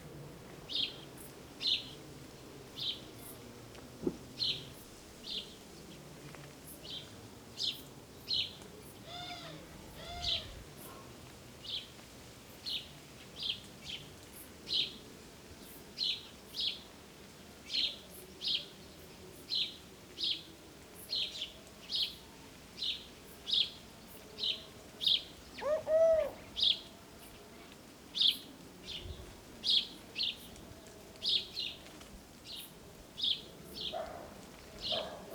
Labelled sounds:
House Sparrow (Passer domesticus)
- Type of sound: call
- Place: Gmina Krzemieniewo (near Bojanice), leszczyński, Wielkopolskie, Poland
- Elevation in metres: 100
- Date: 2021-08-10 08:13
- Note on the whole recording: Old small orchard at the edge of the village. Recorder Zoom H5 + Sennheiser MKE 600